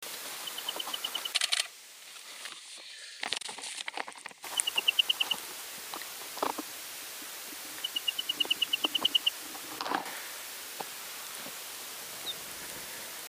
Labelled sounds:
Cricket Warbler (Spiloptila clamans)
- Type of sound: song
- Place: KM60 from Aousserd, Aousserd Road, Western Sahara, Morocco
- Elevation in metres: 290
- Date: 2012-01-28 11:10